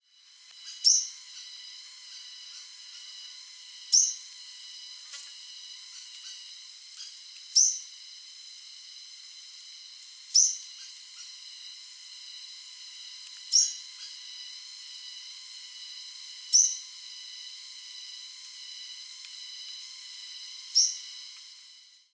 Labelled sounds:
Sulawesi Bush Warbler (Locustella castanea)
- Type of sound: call
- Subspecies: castanea
- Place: Gunung Rorekautimbu, Central Sulawesi, Indonesia
- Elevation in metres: 1700
- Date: 2009-12-07 09:00